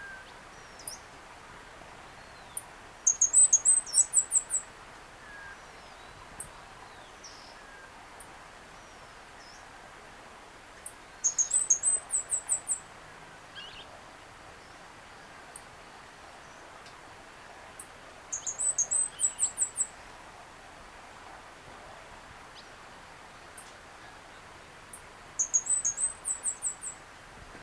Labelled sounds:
Sao Francisco Sparrow (Arremon franciscanus)
- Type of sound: song